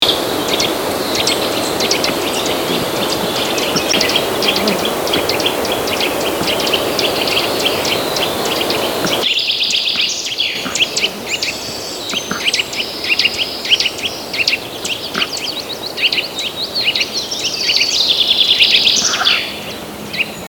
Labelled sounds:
Eurasian Nuthatch (Sitta europaea)
- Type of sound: call
- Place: Augsburg, Siebentischwald, (d), Germany
- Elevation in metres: 503
- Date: 2011-06-10
- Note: Birds in a open source vegetation